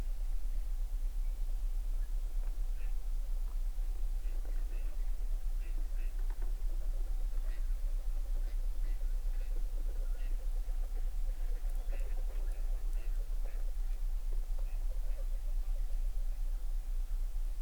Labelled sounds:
Gadwall (Mareca strepera)
- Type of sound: nocturnal flight call
- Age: adult
- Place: Kristinelund, Mörbylånga Municipality, Kalmar län, Sweden
- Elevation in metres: 20
- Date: 2022-05-16 00:39